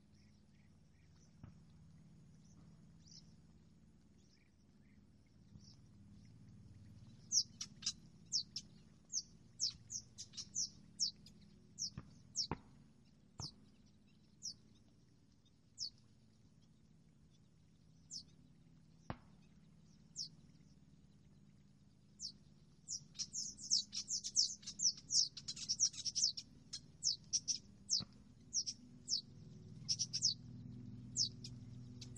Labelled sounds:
Black-headed Weaver (Ploceus melanocephalus)